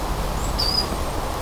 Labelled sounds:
Coal Tit (Periparus ater)
- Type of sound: call
- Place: Ringsted, Ringsted Municipality, Region Zealand, Denmark
- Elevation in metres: 30
- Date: 2020-09-22 17:33